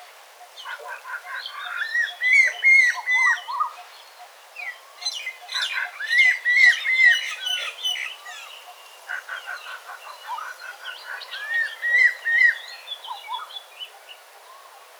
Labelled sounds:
Stork-billed Kingfisher (Pelargopsis capensis)
- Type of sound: song
- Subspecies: burmanica
- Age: adult
- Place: Talat Khwan (near Nonthaburi), Mueang Nonthaburi District, Nonthaburi, Thailand
- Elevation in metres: 0
- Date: 2024-03-09 16:28